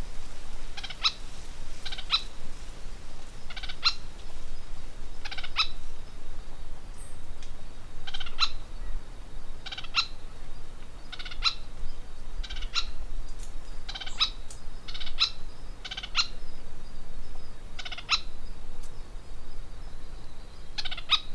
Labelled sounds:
Rufous-capped Spinetail (Synallaxis ruficapilla)
- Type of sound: song